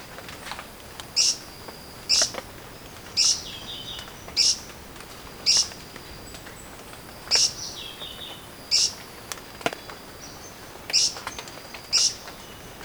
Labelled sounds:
White-whiskered Hermit (Phaethornis yaruqui)
- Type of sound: song